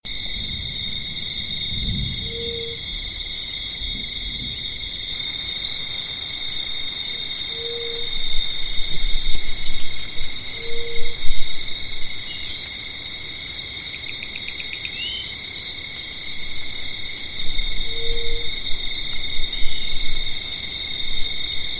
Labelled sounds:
White-tipped Dove (Leptotila verreauxi)
- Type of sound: song
- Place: Reserva Natural Cauquitá, Colombia
- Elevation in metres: 1100
- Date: 2018-03-26 18:00